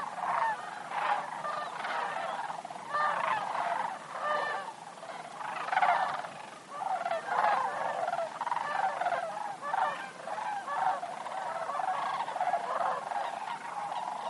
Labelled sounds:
Sandhill Crane (Antigone canadensis)
- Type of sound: call